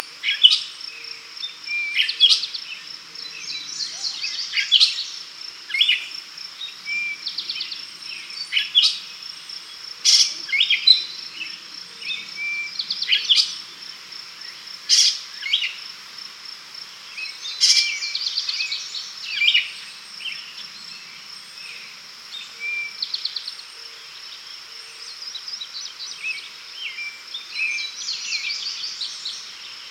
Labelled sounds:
Eastern Towhee (Pipilo erythrophthalmus)
- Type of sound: song
- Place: Beaver Township (near Morocco), Newton County, Indiana, United States
- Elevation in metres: 200
- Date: 2022-06-28 10:30